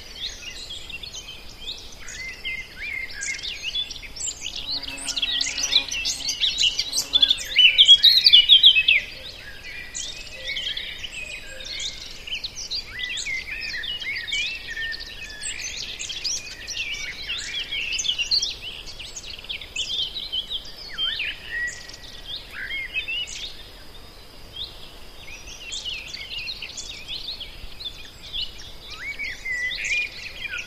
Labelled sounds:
Eurasian Blackcap (Sylvia atricapilla)
- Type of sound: song